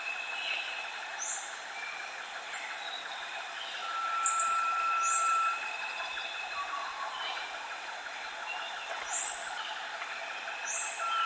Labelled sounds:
Blue-banded Pitta (Erythropitta arquata)
- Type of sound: song